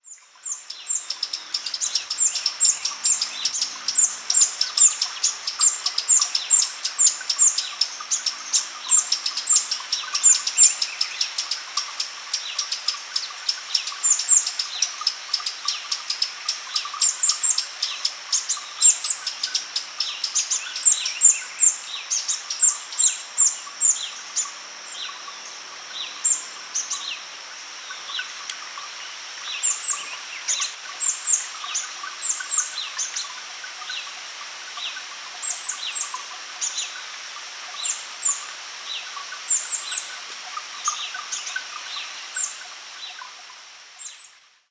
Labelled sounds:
Black-throated Sunbird (Aethopyga saturata)
- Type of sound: call, song
- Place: Doi Pha Tang, Doi Inthanon National Park, Thailand
- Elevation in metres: 1500
- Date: 2014-07-10 09:00